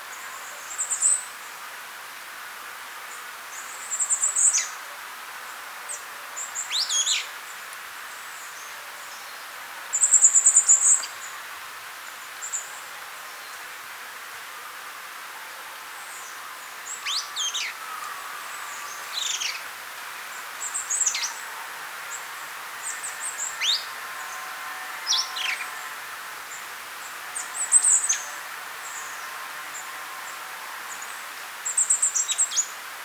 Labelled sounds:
Goldcrest (Regulus regulus)
- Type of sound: song